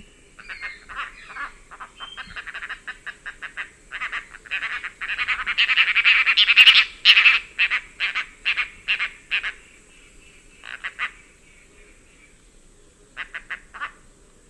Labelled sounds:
Broad-billed Roller (Eurystomus glaucurus)
- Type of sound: call